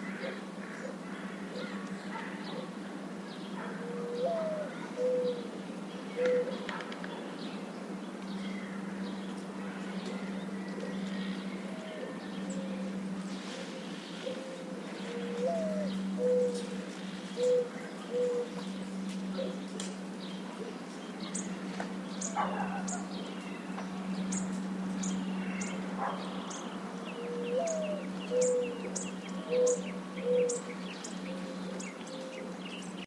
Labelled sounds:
Mourning Dove (Zenaida macroura)
- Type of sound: song